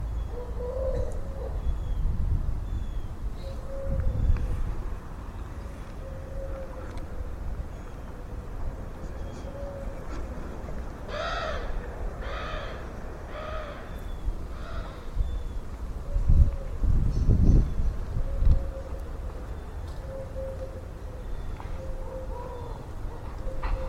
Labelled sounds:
Eurasian Collared Dove (Streptopelia decaocto)
- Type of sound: flight call, song
- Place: Praia Dona Ana (near Lagos), Faro, Portugal
- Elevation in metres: 0
- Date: 2022-08-22 0:10